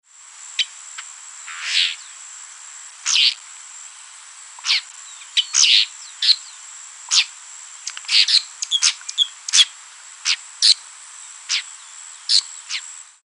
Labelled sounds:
Screaming Cowbird (Molothrus rufoaxillaris)
- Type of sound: call, song
- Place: Arrocera Da Silva, Itapua, -26.32, -55.53, Paraguay
- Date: 2001-10-05 07:30